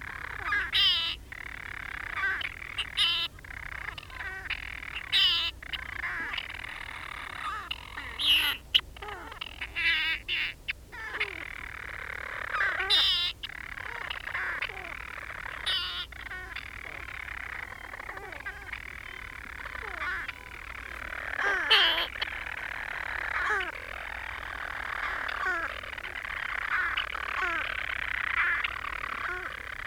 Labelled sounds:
European Storm Petrel (Hydrobates pelagicus)